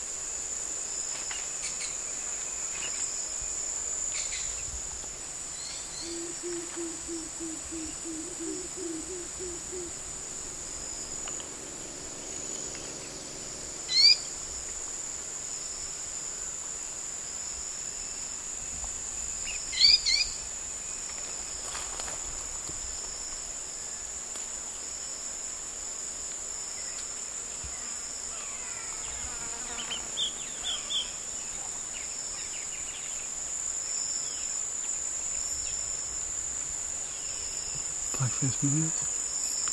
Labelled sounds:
Black-faced Munia (Lonchura molucca)
- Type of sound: call